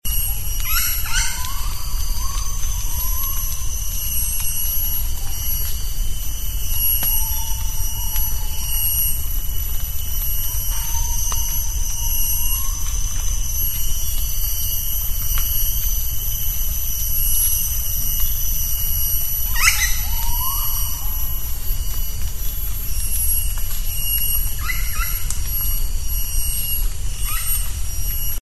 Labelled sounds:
Great Slaty Woodpecker (Mulleripicus pulverulentus)
- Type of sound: call
- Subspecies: pulverulentus
- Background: Bornean Gibbon (Hylobates muelleri)
- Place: Sungai Wain Protection Forest, East Kalimantan, Borneo, Indonesia
- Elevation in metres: 50
- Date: 2005-04-28
- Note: Early morning. Primary forest in unburned part. One bird about 20 meter up in a tall tree, calling twice and then flying off, calling again in flight. Other individuals were present nearby